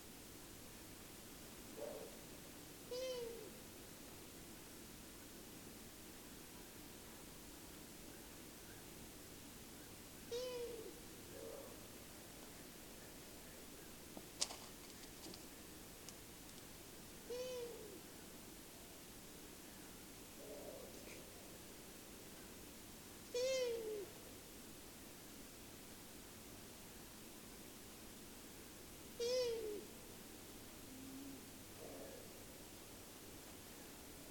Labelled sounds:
Long-eared Owl (Asio otus)